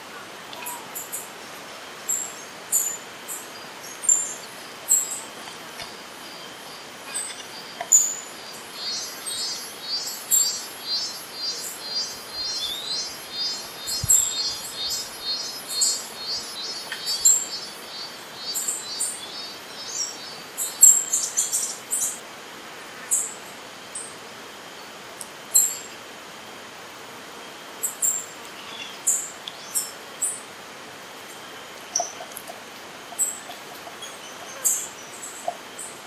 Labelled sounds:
Red-necked Tanager (Tangara cyanocephala)
- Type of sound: call, song
- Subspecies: corallina
- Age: adult
- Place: Reserva Biológica de Pedra Talhada, Quebrangulo, Alagoas, Brazil
- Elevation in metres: 600
- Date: 2022-01-10 10:03